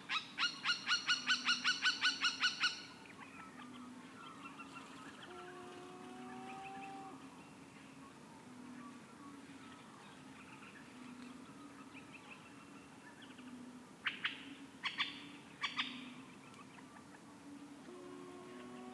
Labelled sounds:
Purple-gaped Honeyeater (Lichenostomus cratitius)